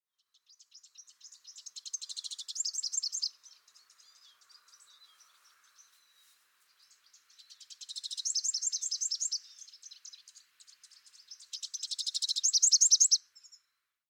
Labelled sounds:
Rufous-capped Warbler (Basileuterus rufifrons)
- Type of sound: song
- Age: adult
- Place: Monte Albán, Santa Cruz Xoxocotlán, Oaxaca, Mexico
- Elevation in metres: 1900
- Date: 2013-08-12 15:53